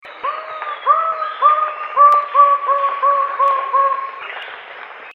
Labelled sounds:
Twelve-wired Bird-of-paradise (Seleucidis melanoleucus)
- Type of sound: song
- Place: Nimbokrang, Indonesia
- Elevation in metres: 40
- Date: 2009-07-29